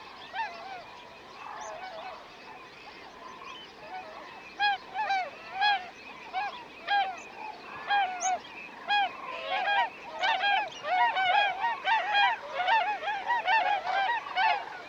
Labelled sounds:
Tundra Swan (Cygnus columbianus)
- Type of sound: flight call
- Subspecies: bewickii
- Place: Arrondissement de Bar-sur-Aube (near Radonvilliers), Aube, Grand Est, France
- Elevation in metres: 140
- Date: 2022-01-01 08:00